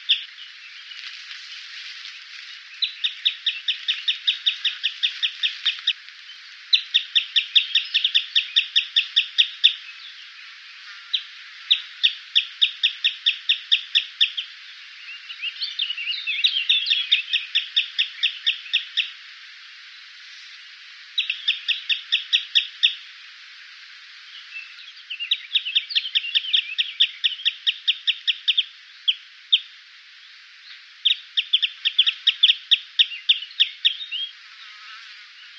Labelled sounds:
Common Redshank (Tringa totanus)
- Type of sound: alarm call